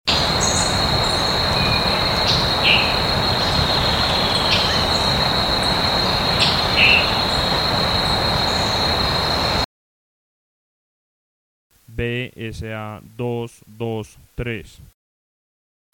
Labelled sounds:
Yellow-breasted Antwren (Herpsilochmus axillaris)
- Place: PNN Picachos, río Pato cuenca alta, Colombia
- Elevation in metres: 1300
- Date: 1997-11-01